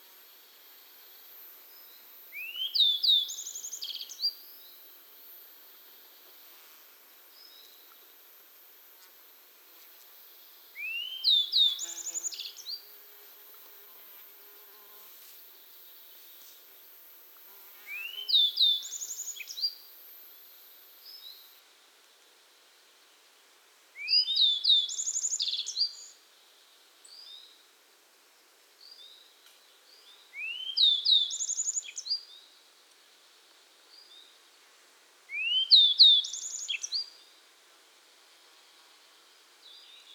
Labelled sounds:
Yellow-browed Bunting (Emberiza chrysophrys)
- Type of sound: song